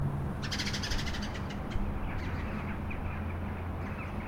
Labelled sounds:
Black-throated Thrush (Turdus atrogularis)
- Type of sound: call, flight call
- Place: Hoograven-Noord, Utrecht, Utrecht, Netherlands
- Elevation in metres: 0
- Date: 2021-03-17 19:10